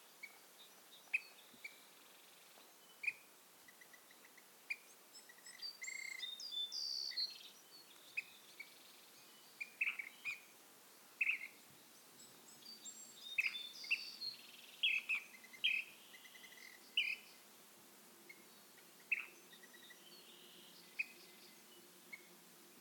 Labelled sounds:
Ash-throated Flycatcher (Myiarchus cinerascens)
- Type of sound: call